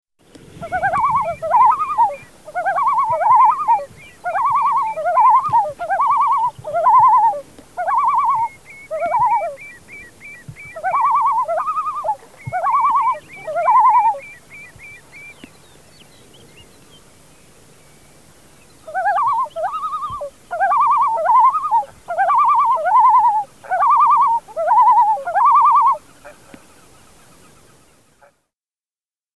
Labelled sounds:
Common Loon (Gavia immer)
- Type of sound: call
- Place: Northeast, Iceland
- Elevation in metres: 280
- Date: 1996-06-08